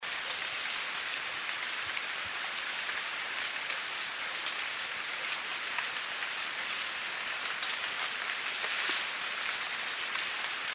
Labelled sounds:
White-browed Purpletuft (Iodopleura isabellae)
- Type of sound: call
- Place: Mitú Cachiveira, Mitú, Colombia
- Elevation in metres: 190
- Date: 2014-02-22